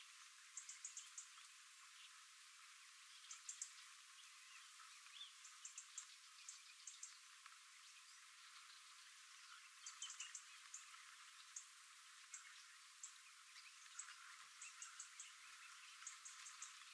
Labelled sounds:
European Robin (Erithacus rubecula)
- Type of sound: call